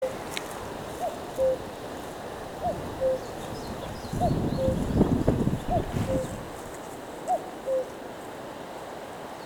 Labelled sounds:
Common Cuckoo (Cuculus canorus)
- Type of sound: song
- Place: Kuvandyksky District, Orenburgskaya oblast, Russian Federation
- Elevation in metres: 500
- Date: 2014-05-19 08:00